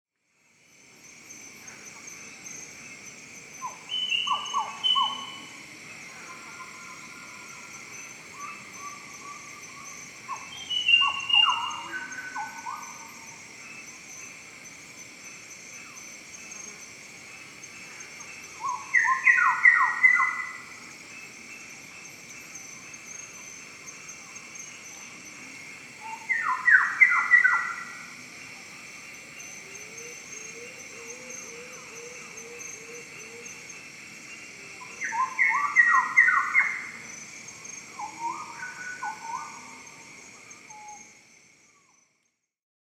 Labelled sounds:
Rusty Pitohui (Pseudorectes ferrugineus)
- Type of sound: song
- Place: near Malagufuk, Klasow Valley, Sorong, Papua Barat, Indonesia
- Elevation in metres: 100
- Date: 2019-08-19 16:30
- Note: A couple of phrases in the background from Hooded Butcherbird as well